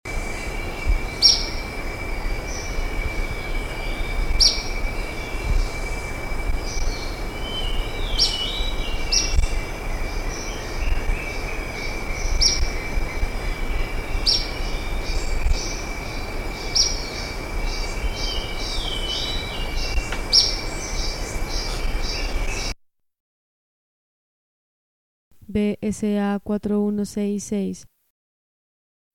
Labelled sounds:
Ornate Flycatcher (Myiotriccus ornatus)